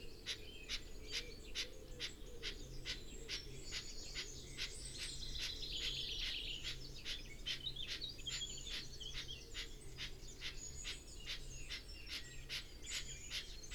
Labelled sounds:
Red-legged Partridge (Alectoris rufa)
- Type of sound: call